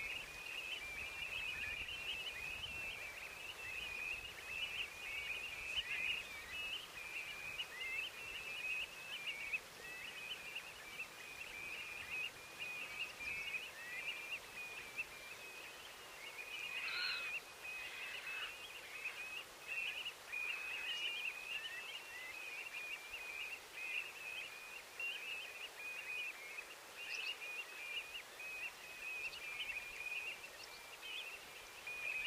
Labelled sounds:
Common Ringed Plover (Charadrius hiaticula)